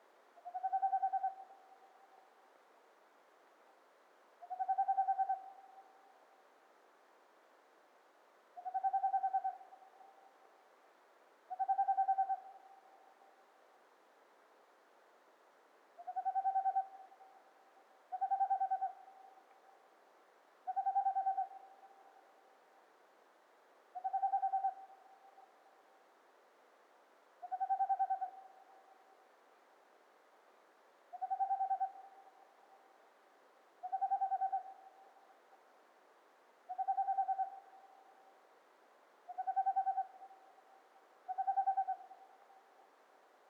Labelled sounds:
Boreal Owl (Aegolius funereus)
- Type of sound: song